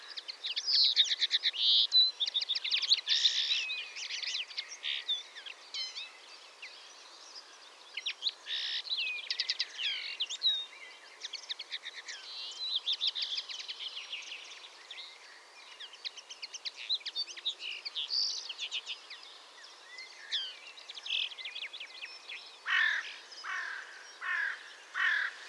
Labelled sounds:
Common Linnet (Linaria cannabina)
- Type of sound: song
- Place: Moisson, Yvelines, Île-de-France, France
- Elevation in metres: 30
- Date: 2020-03-14 07:30